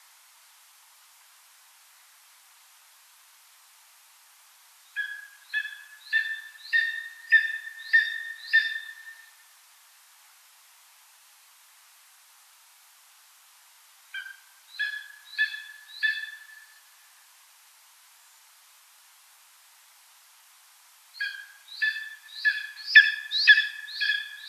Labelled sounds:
Lesser Spotted Eagle (Clanga pomarina)
- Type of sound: call